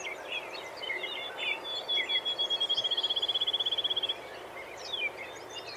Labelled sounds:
Field Sparrow (Spizella pusilla)
- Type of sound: song
- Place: Whitewater Township (near Harrison), Hamilton County, Ohio, United States
- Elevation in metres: 160
- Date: 2022-05-11 11:22